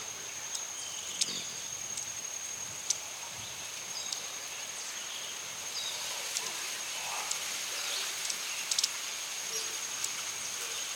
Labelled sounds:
Violet-headed Hummingbird (Klais guimeti)
- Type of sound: call
- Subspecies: merrittii
- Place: Arenal Volcano NP (Observatory Lodge), Alajuela, Costa Rica
- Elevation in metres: 750
- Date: 2019-02-03